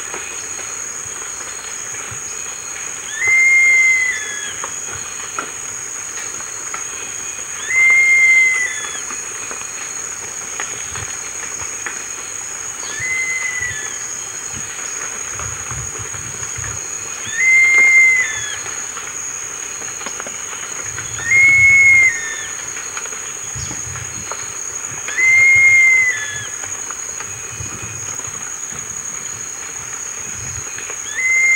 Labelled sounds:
Plumbeous Hawk (Cryptoleucopteryx plumbea)
- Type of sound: song